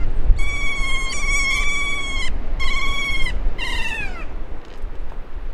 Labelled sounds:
Kea (Nestor notabilis)
- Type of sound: call
- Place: Arthur's Pass, Selwyn District, Canterbury, New Zealand
- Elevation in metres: 900
- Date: 2018-01-29 07:00